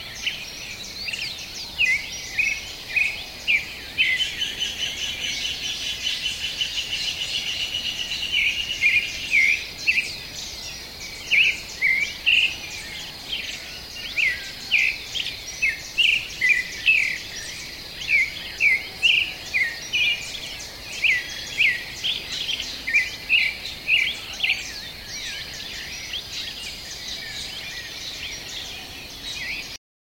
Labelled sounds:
Creamy-bellied Thrush (Turdus amaurochalinus)
- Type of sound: song